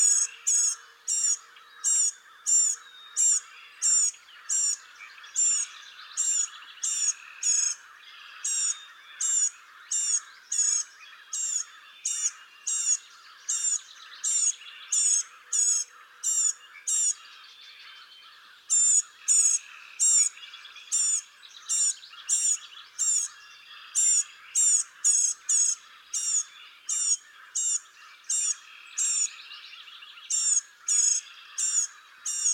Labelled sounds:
Blue-grey Gnatcatcher (Polioptila caerulea)
- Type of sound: call